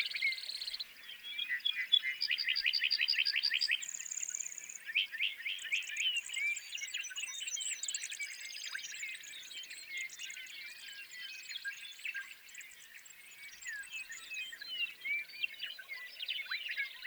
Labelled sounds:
Lark Bunting (Calamospiza melanocorys)